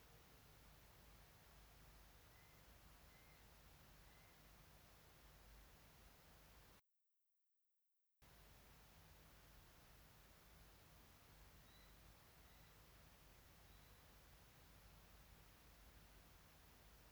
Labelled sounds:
Little Grebe (Tachybaptus ruficollis)
- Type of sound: nocturnal flight call
- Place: Waltenheim, Haut-Rhin, Grand Est, France
- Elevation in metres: 280
- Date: 2020-05-02 22:18